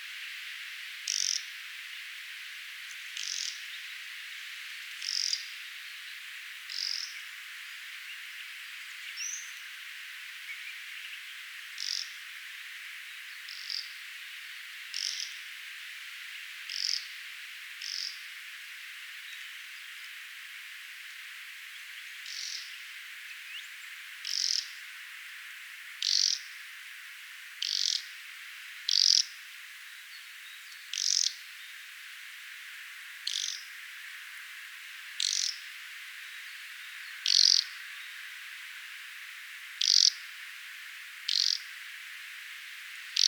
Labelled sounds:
Taiga Flycatcher (Ficedula albicilla)
- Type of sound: call